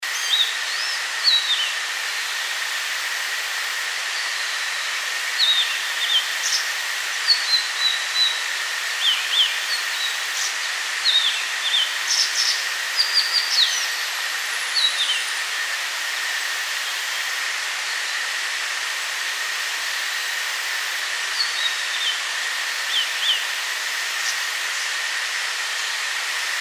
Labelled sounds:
Streaked Bulbul (Ixos malaccensis)
- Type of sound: song
- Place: Kubah National Park, nr Park HQ, Sarawak, Malaysia
- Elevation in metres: 180
- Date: 2014-02-19 16:51